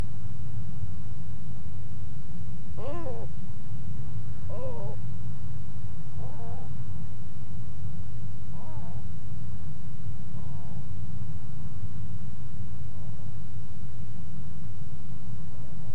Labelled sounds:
Great Black-backed Gull (Larus marinus)
- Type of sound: flight call
- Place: Tory Island, County Donegal, County Donegal, Ireland
- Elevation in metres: 10
- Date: 2021-10-15 08:00